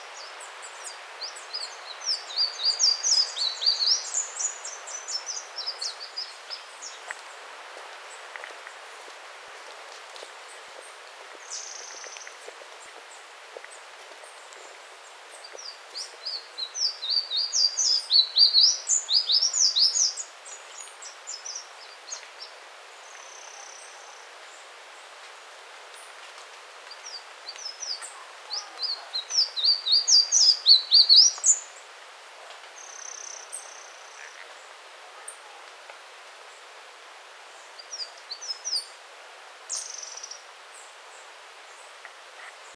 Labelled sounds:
Golden-fronted Whitestart (Myioborus ornatus)
- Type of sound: song